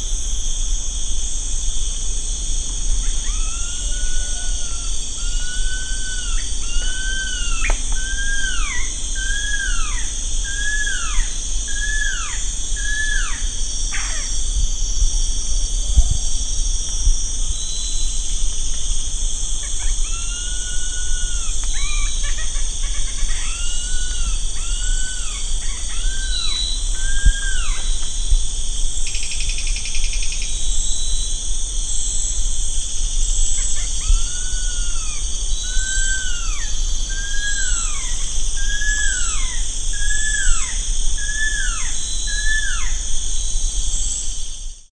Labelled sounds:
Long-billed Woodcreeper (Nasica longirostris)
- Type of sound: song?